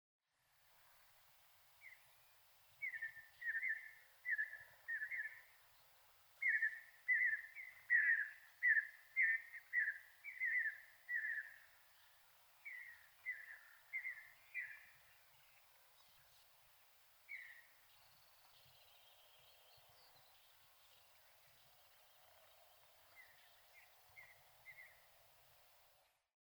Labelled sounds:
Mountain Bluebird (Sialia currucoides)
- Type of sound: call
- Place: Little Firehole Road, Flaming Gorge NRA, Wyoming, United States
- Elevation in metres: 2100
- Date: 2013-05-17 08:35